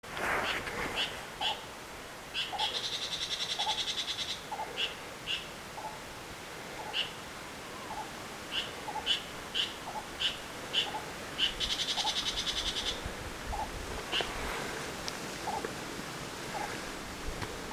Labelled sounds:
Tiger Shrike (Lanius tigrinus)
- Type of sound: alarm call
- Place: Khasanskiy rayon, Primorskiy kray, Russian Federation
- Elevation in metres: 130
- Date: 2016-07-05 08:00